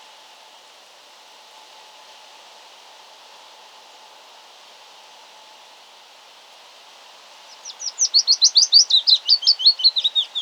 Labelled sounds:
Willow Warbler (Phylloscopus trochilus)
- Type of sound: song